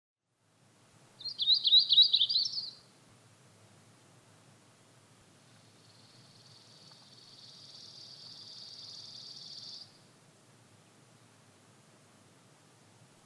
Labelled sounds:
Audubon's Warbler (Setophaga auduboni)
- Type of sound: song
- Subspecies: auduboni
- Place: FS9712 near Liberty, WA, United States
- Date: 2012-07-21 09:00